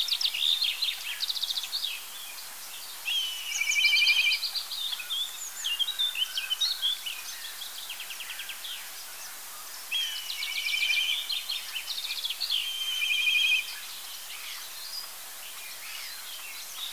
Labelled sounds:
Black Kite (Milvus migrans)
- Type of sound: call